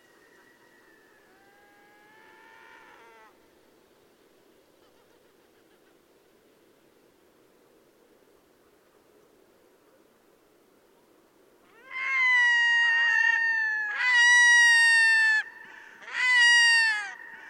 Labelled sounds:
Red-throated Loon (Gavia stellata)